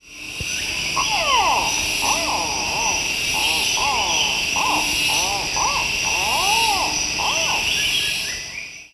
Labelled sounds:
Large Green Pigeon (Treron capellei)
- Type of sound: song
- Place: nr. Lesan Protection Forest, Kabupaten Berau, Kalimantan Timur, Indonesia
- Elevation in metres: 90
- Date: 2019-07-03 09:00